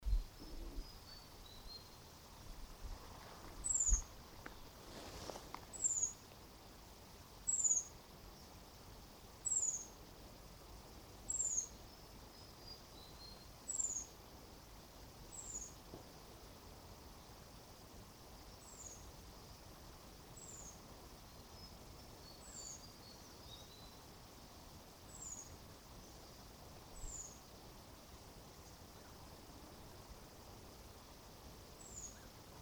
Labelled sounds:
Bar-tailed Treecreeper (Certhia himalayana)
- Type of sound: call
- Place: Maheshkan, Bhowali Range, Nainital, Uttarakhand, India
- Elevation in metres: 2000
- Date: 2016-11-02 07:17